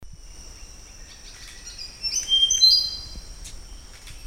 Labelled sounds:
Black Thicket Fantail (Rhipidura maculipectus)
- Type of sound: song
- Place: near Malagufuk, Klasow Valley, Sorong, Papua Barat, Indonesia
- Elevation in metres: 100
- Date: 2018-10-24 07:30